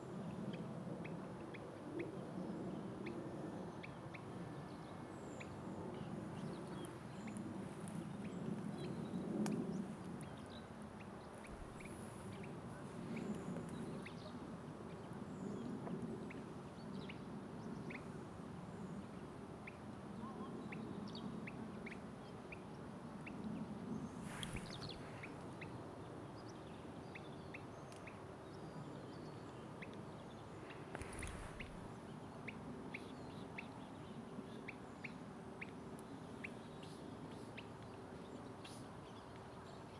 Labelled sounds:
Radde's Warbler (Phylloscopus schwarzi)
- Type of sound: call
- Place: Rhenen, Rhenen, Utrecht, Netherlands
- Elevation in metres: 60
- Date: 2019-10-24 10:00
- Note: No adjustment to recording. Bird was skulking though low vegetation (mosly brambles)